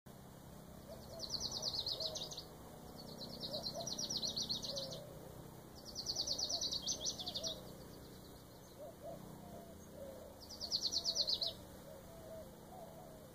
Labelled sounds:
Lucy's Warbler (Leiothlypis luciae)
- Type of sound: song
- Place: Havasu NWR, Mohave County, Arizona, United States
- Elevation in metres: 140
- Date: 2015-05-27 07:00
- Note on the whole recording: Countersinging Lucy's Warblers, two of which were singing in the same tree at times, and at least once simultaneously